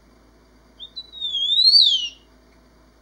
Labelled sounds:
Sunda Bush Warbler (Horornis vulcanius)
- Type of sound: song
- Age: adult
- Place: Gunung Alab Tambunan Substation, Crocker Range National Park, Sabah, Malaysia
- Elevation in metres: 1900
- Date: 2022-12-28 10:00